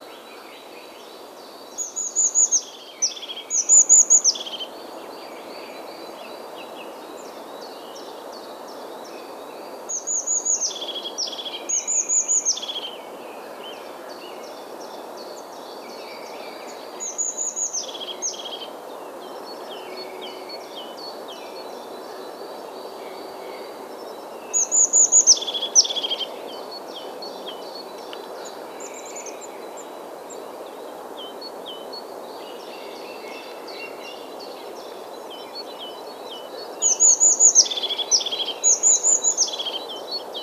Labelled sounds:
European Crested Tit (Lophophanes cristatus)
- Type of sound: alarm call
- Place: Siebentischwald, Augsburg, Bavarian Swabia, Bavaria, Germany
- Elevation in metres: 500
- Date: 2014-03-28 08:00